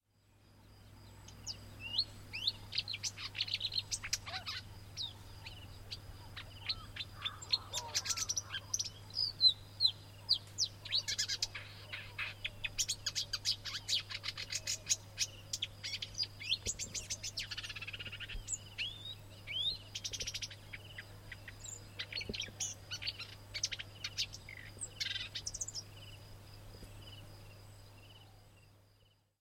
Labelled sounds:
Marsh Warbler (Acrocephalus palustris)
- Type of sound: song
- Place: Kruger Park, Ehlanzeni, Mpumalanga, South Africa
- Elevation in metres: 220
- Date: 2017-03-29 08:00
- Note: Singing from dense bush in car park; not seen (identification presumed)